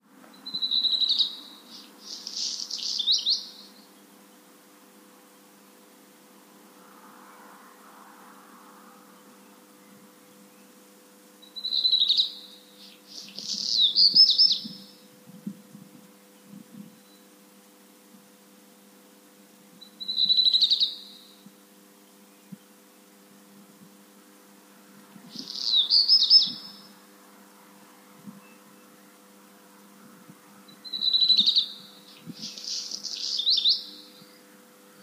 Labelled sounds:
Black Redstart (Phoenicurus ochruros)
- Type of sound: song
- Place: Caluire-et-Cuire, Rhône, Auvergne-Rhône-Alpes, France
- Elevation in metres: 260
- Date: 2017-09-07 05:30
- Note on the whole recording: Recorded with mobile phone. Converted from ACC to MP3. High pass filter at 200 Hz 48 dB per octave. Normalized to -1 db. Wind interference in mic. Bird perched on building in urban environment